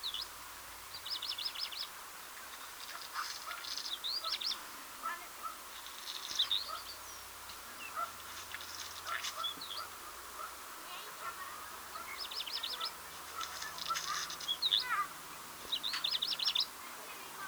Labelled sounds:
Black Redstart (Phoenicurus ochruros)
- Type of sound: subsong